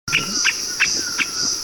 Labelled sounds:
Himalayan Woodpecker (Dendrocopos himalayensis)
- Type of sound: call
- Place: pangot uttrakhand, India
- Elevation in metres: 2000
- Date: 2012-05-15